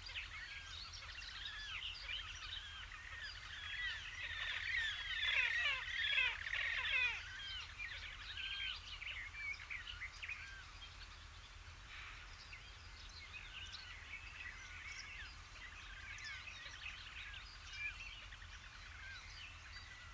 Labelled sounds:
Horned Grebe (Podiceps auritus)